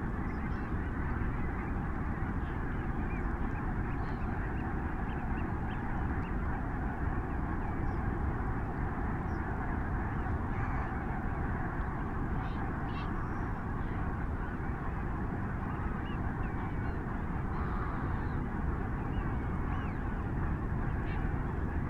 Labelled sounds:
Pink-footed Goose (Anser brachyrhynchus)